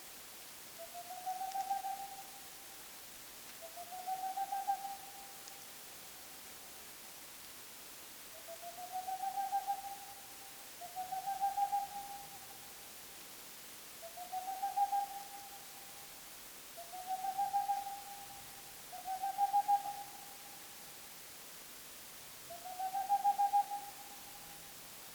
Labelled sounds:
Boreal Owl (Aegolius funereus)